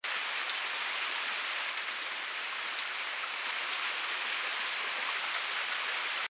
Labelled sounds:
Pygmy Cupwing (Pnoepyga pusilla)
- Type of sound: call
- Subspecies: rufa
- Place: Gunung Halimun National Park, Java, Indonesia
- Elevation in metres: 1000
- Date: 2009-06-04